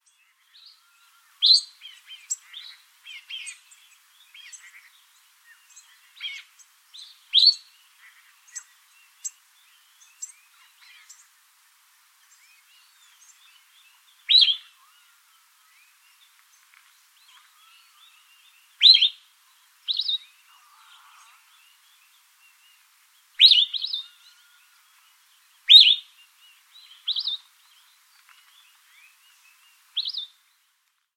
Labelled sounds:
Sombre Greenbul (Andropadus importunus)
- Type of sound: call, sub-song
- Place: Port Alfred, Western District, Eastern Cape, South Africa
- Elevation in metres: 0
- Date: 2016-06-18 09:26